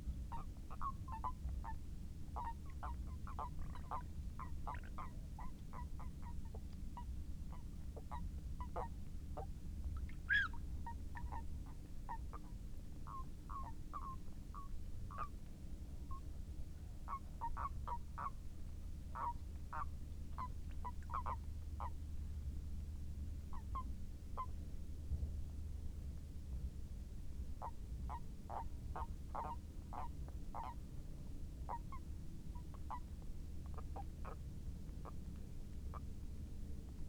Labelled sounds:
Common Toad (Bufo bufo)
- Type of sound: advertisement call